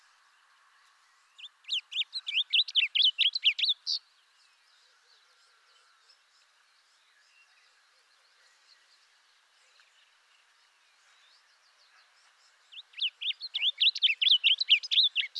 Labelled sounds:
Blue Grosbeak (Passerina caerulea)
- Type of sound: song
- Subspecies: eurhyncha
- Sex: male
- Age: adult
- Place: Oaxaca, San Augustin Etla, terreno de Golf, Mexico
- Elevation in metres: 1700
- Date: 2023-07-19 08:20